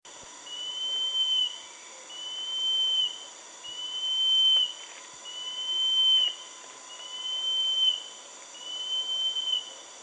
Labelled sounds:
Black-headed Tailorbird (Orthotomus nigriceps)
- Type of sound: song
- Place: Mindanao: Bislig; PICOP, Philippines
- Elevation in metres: 100
- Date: 2010-04-18
- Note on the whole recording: Probably same bird(s) as XC268961, XC268962, XC268963